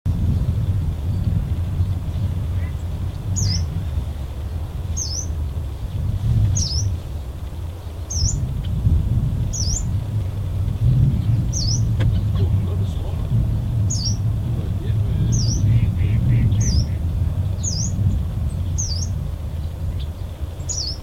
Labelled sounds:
Yellow-browed Warbler (Phylloscopus inornatus)
- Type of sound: call
- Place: Cresswell Pond, Northumberland, United Kingdom
- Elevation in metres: 2
- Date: 2014-10-11 10:30